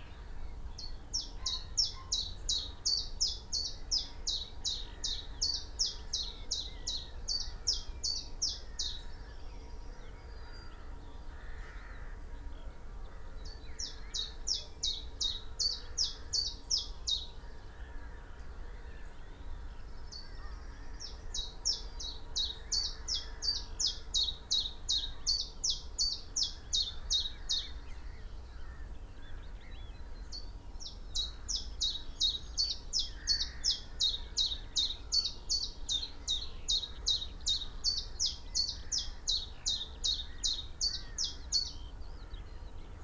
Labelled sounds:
Carrion Crow (Corvus corone)